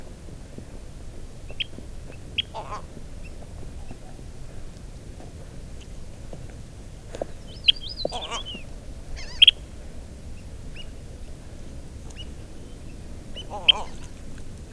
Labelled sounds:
Reddish Egret (Egretta rufescens)
- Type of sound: call
- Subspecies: dickeyi
- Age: adult
- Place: Paredones, Ahome, Sinaloa, Mexico
- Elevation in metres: 0
- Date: 2020-06-15 08:00